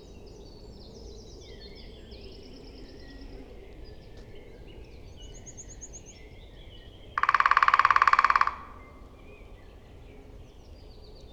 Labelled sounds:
Lesser Spotted Woodpecker (Dryobates minor)
- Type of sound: drumming